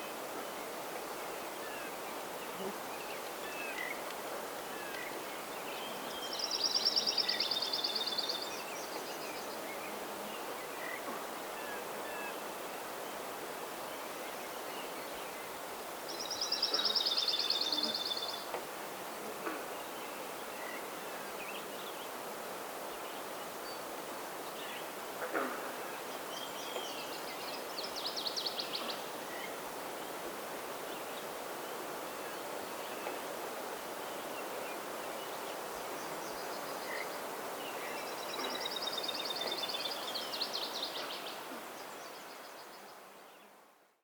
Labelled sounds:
Orange-crowned Warbler (Leiothlypis celata)
- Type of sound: song
- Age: adult
- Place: Little Kennebago Lake, Franklin Co., Maine, United States
- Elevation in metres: 550
- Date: 2017-06-09 16:10
- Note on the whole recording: natural vocalization along lake edge